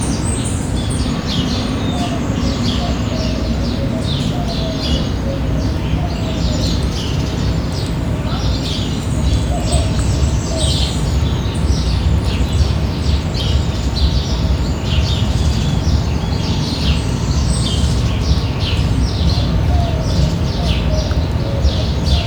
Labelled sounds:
White-winged Dove (Zenaida asiatica)
- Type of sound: song
- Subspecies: asiatica
- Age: adult
- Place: Dajabón, Dajabón, Dominican Republic
- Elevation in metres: 0
- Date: 2022-04-25 06:24